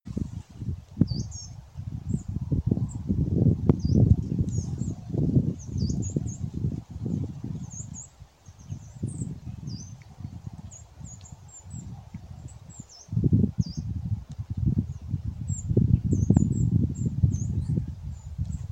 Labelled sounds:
Coal Tit (Periparus ater)
- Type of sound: call
- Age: adult
- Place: Kupina, Velika Kopanica, Općina Oprisavci, Brod-Posavina County, Croatia
- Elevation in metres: 80
- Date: 2021-10-23 14:00
- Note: cca. 6 birds foraging in decidious lowland forest; wintering; unusual at this altitude and this type of woodland; same birds as XC682134